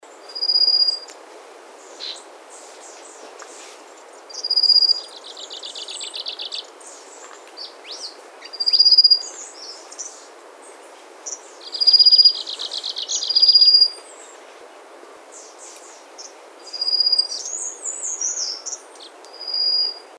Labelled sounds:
Rufous-faced Warbler (Abroscopus albogularis)
- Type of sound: song
- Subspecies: fulvifacies
- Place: Emei Feng, Fujian, China
- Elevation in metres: 1500
- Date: 2014-05-13 09:30